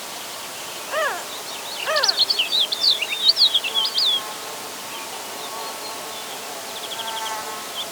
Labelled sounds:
Pin-tailed Sandgrouse (Pterocles alchata)
- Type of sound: call, flight call
- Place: Tudela (near Ablitas), Navarra, Navarra, Spain
- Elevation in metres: 380
- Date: 2018-07-03 07:00